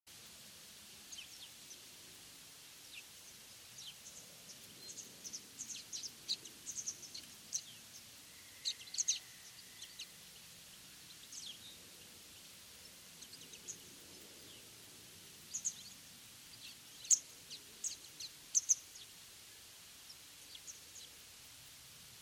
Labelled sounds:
Grey Wagtail (Motacilla cinerea)
- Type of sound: flight call
- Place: universidad pablo olavide, sevilla, andalucía, Spain
- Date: 2015-11-29